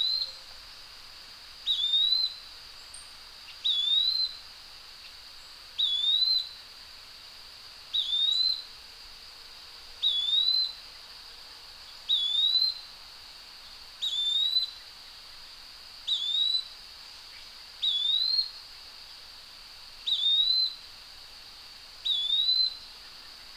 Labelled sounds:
Eastern Wood Pewee (Contopus virens)
- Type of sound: song